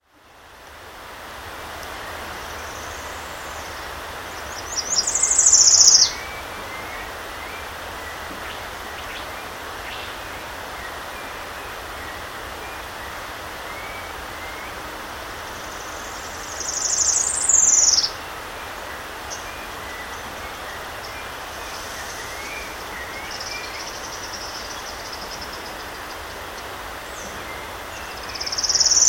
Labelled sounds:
Tropical Parula (Setophaga pitiayumi)
- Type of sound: alarm call, song
- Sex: male
- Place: Parque do Caracol, Canela, Rio Grande do Sul, state, Brazil
- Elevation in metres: 700
- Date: 2013-10-30 09:00
- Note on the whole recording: male after palyback, in the forest near the river